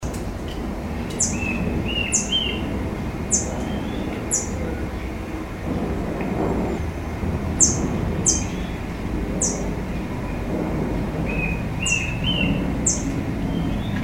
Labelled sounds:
Rusty-winged Barbtail (Premnornis guttuliger)
- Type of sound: call
- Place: FARALLON DE MEDINA, Colombia
- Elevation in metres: 2100
- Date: 2007-04-05 08:21